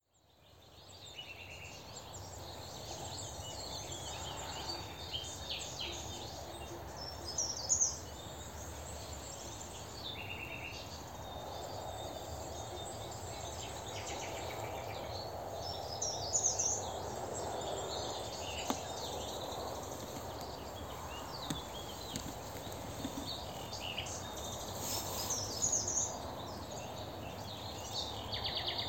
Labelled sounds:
Short-toed Treecreeper (Certhia brachydactyla)
- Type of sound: song
- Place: Cuenca Alta del Manzanares (near Soto del Real), Madrid, Comunidad de Madrid, Spain
- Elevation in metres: 900
- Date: 2020-05-07 8:53